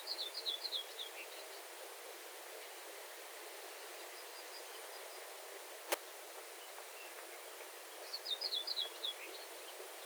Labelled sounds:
Common Whitethroat (Curruca communis)